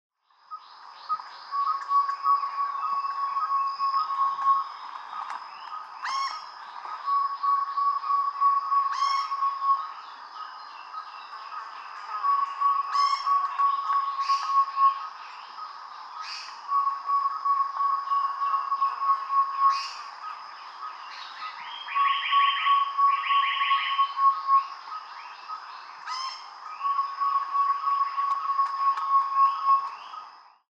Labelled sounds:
White-spotted Flufftail (Sarothrura pulchra)
- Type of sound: song
- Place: North of Chiengi, Luapula province, Zambia
- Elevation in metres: 1000
- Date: 2016-09-19 06:45
- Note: Bird not seen. Recorded in a narrow strip of palm-rich riverine forest, with small cultivated fields around it. Originally a mystery recording but identification suggested by James Bradley